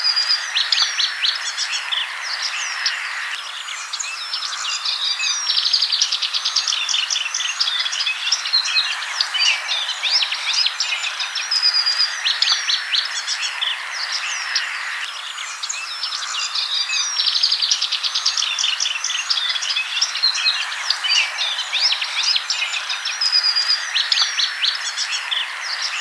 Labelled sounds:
Moustached Warbler (Acrocephalus melanopogon)